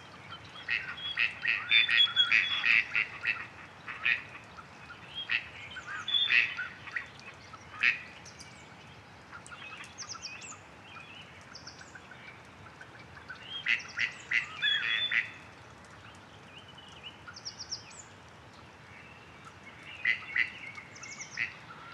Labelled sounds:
Gadwall (Mareca strepera)
- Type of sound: call